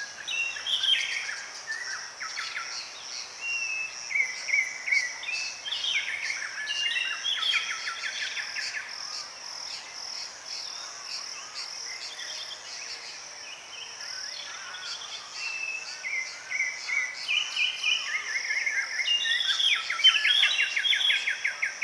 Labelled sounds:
Rüppell's Robin-Chat (Cossypha semirufa)